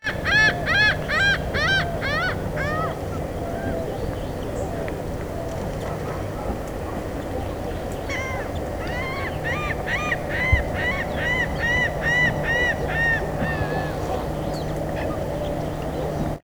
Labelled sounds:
Laughing Gull (Leucophaeus atricilla)
- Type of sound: call
- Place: Localidad Reserva Estatal El Palmar--Santuario de los Flamencos, Mexico
- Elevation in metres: 0
- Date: 2024-02-02 07:30